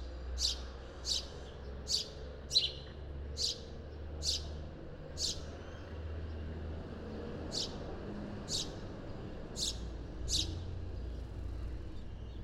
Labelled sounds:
House Sparrow (Passer domesticus)
- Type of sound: song